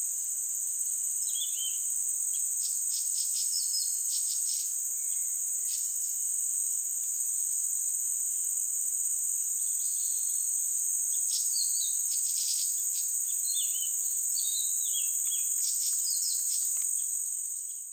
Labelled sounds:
Streaked Bulbul (Ixos malaccensis)